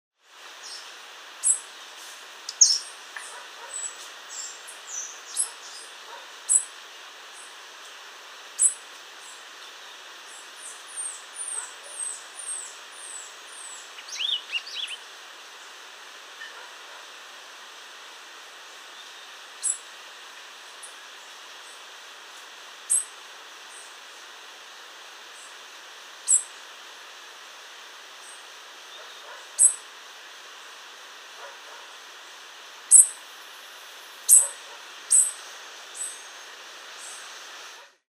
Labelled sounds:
Grey-headed Tanager (Eucometis penicillata)
- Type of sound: call
- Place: Reserva Entreaguas, Coello - Cocora, Ibagué, Tolima, Colombia
- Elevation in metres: 1200
- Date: 2017-07-13 17:19